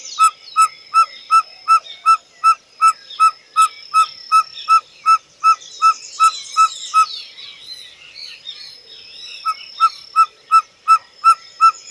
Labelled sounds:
Ferruginous Pygmy Owl (Glaucidium brasilianum)
- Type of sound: song